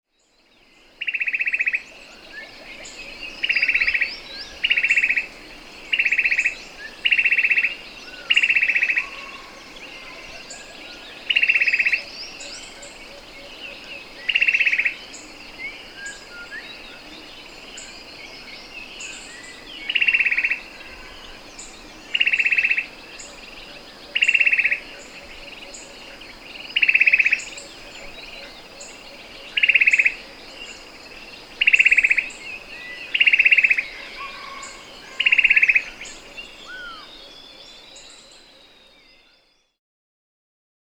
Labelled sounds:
Trilling Tailorbird (Orthotomus chloronotus)
- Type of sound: song
- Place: Hamut, Baliuag, Sierra Madre Mountains, Luzon, Philippines
- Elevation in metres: 800